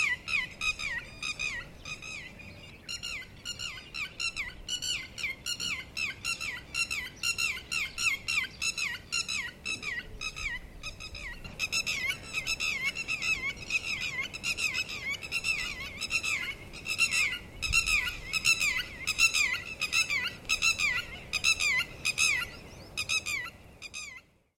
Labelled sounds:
Red-wattled Lapwing (Vanellus indicus)
- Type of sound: alarm call